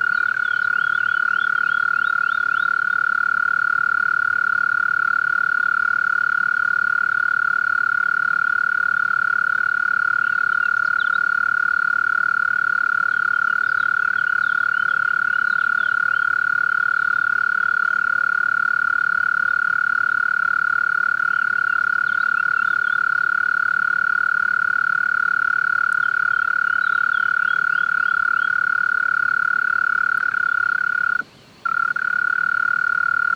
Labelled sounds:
European mole cricket (Gryllotalpa gryllotalpa)
- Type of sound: song